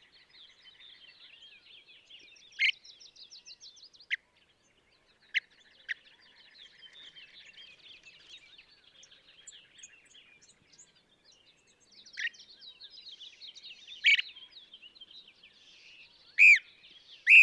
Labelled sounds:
Brown-crested Flycatcher (Myiarchus tyrannulus)
- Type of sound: call